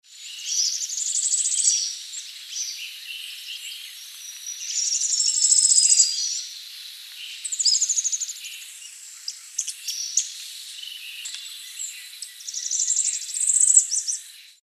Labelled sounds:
Tropical Parula (Setophaga pitiayumi)
- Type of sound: song
- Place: Reserva Biologica Itaipu, Alto Parana, Paraguay
- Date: 2000-04-14